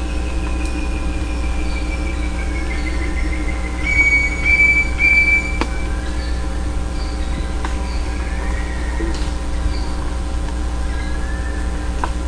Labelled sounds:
Ringed Woodpecker (Celeus torquatus)
- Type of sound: call?